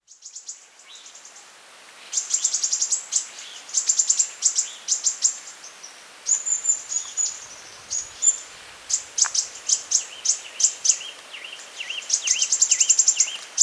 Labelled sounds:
Mrs. Gould's Sunbird (Aethopyga gouldiae)
- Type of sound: call
- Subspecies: dabryii
- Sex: male
- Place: Doi Lang West Slope, Doi Pha Hom Pok National Park, Fang, Chiang Mai, Thailand
- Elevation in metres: 1700
- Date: 2020-12-18 16:06
- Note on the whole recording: White flowers from needlewood(?) tees in full bloom across the hillside... tons of Mrs. Goulds. Seemed males were staking claim to individual trees, clearly territorial